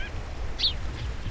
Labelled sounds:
House Sparrow (Passer domesticus)
- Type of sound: call
- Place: Mas d'Agon, Camargue, France
- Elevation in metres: 0
- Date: 2023-07-23 07:00